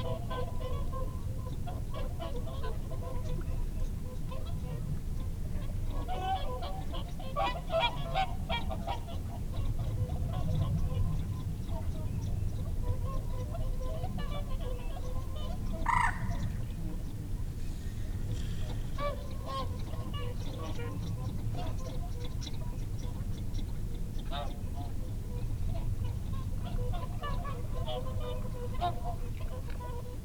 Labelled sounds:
Whooper Swan (Cygnus cygnus)